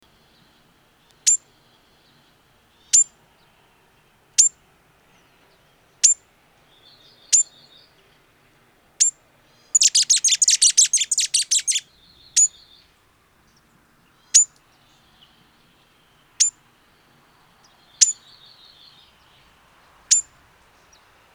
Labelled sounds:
Black-capped Warbling Finch (Microspingus melanoleucus)
- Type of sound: call
- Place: Mataral, Santa Cruz, Bolivia
- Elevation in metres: 1400
- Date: 2013-08-16 16:20
- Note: natural vocalizations; calls from one of a pair of birds moving through dense, dry scrub